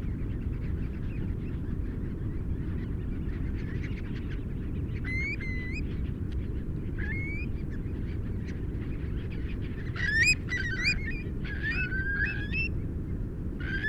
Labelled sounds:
Eurasian Curlew (Numenius arquata)